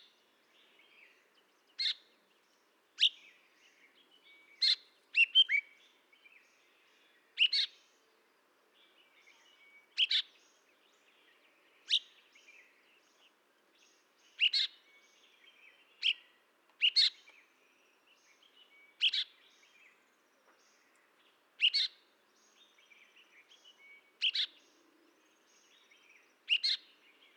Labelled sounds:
Chestnut Bulbul (Hemixos castanonotus)
- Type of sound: song